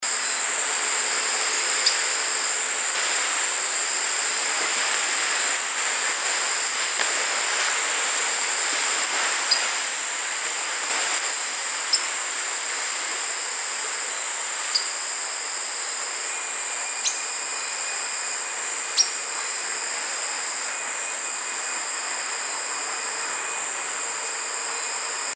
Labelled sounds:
Yellow-olive Flatbill (Tolmomyias sulphurescens)
- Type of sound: call
- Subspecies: insignis
- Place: Sacha Lodge, Sucumbios, Ecuador
- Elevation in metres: 240
- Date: 2015-02-20 11:00